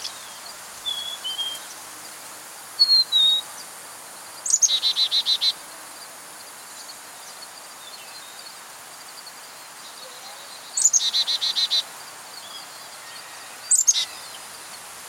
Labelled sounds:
Black-capped Chickadee (Poecile atricapillus)